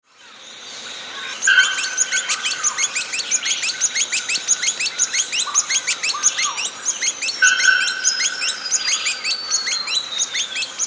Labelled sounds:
Dusky-throated Hermit (Phaethornis squalidus)
- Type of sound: song
- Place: Intervales State Park. Sede de Pesquisa, Brazil
- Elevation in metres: 900
- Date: 2012-10-26 08:30